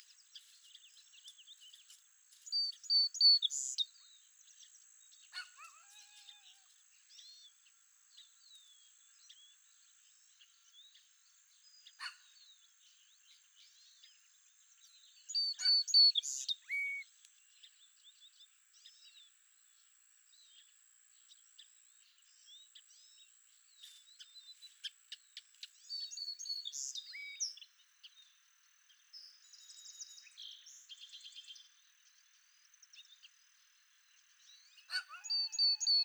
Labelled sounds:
Song Sparrow (Melospiza melodia)
- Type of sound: song
- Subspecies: mexicana
- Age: adult, nestling
- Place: Iztapalapa (near Ciudad de México), Ciudad de México, Mexico
- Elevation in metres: 2200
- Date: 2023-07-21 07:56